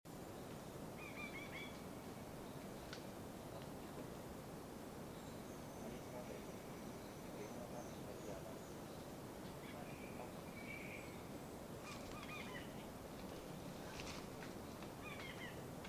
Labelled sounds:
Southern Mountain Cacique (Cacicus chrysonotus)
- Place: Vereda Carrizal, Sisavita, Colombia
- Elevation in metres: 2400
- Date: 2002-03-21